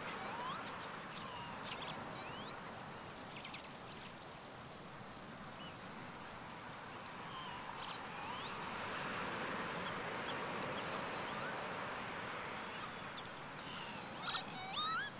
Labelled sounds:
Northern Lapwing (Vanellus vanellus)
- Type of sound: nocturnal flight call